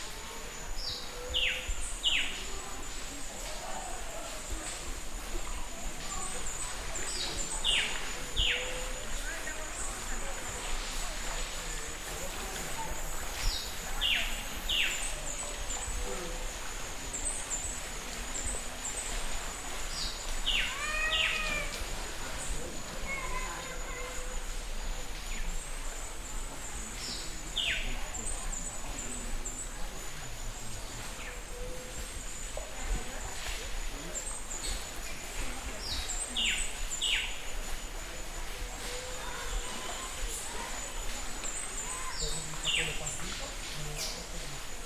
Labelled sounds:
Buff-breasted Wren (Cantorchilus leucotis)
- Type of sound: call
- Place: Quebrada Valencia, Guachaca river, Santa Marta, Magdalena, Colombia
- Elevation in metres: 120
- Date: 2017-01-04 09:00
- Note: Second cut of the same individual as XC387260